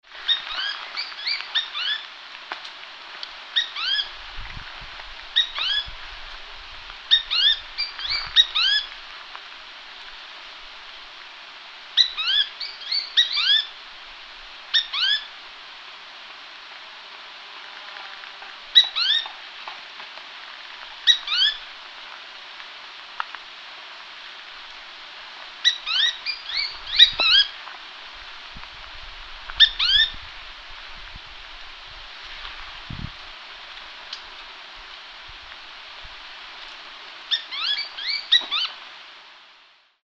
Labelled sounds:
Rufous Spinetail (Synallaxis unirufa)
- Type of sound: song
- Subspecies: munoztebari
- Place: Sabana Rubia, Perijá, mpio. Manaure, depto. Cesar, Colombia
- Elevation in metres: 2900
- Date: 2019-08-16 08:00